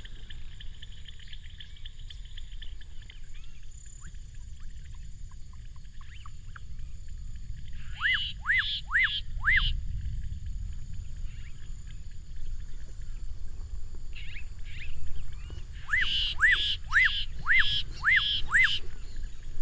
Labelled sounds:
Black-capped Donacobius (Donacobius atricapilla)